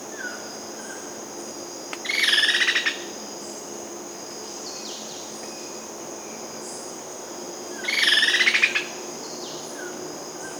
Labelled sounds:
Buff-throated Foliage-gleaner (Automolus ochrolaemus)
- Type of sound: song
- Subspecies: cervinigularis
- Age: adult
- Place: Teleférico, Rain Forest, Pococí, Limón Province, Costa Rica
- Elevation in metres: 420
- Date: 2024-02-04 07:30